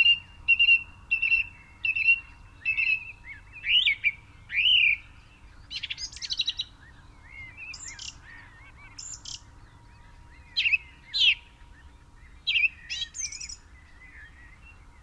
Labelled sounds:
Song Thrush (Turdus philomelos)
- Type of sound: song